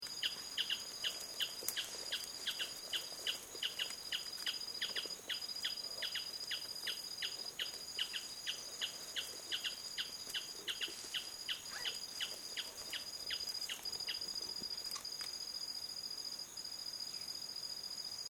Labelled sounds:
Diamantina Tapaculo (Scytalopus diamantinensis)
- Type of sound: song
- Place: Ibicoara, Bahia, Brazil
- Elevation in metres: 1080
- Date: 2011-03-25
- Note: Singing without playback